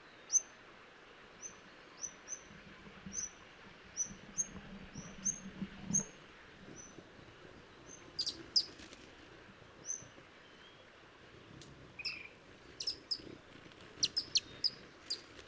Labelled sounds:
Blue-throated Mountaingem (Lampornis clemenciae)